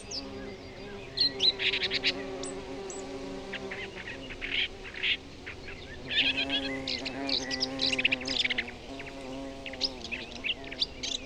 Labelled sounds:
Red-backed Shrike (Lanius collurio)
- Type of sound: song